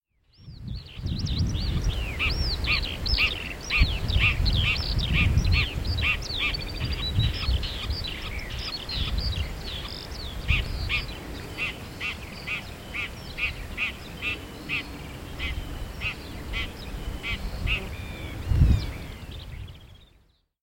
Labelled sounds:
Red-backed Shrike (Lanius collurio)
- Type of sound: call
- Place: Berlin, Berlin, Germany
- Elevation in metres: 70
- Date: 2010-05-12 00:00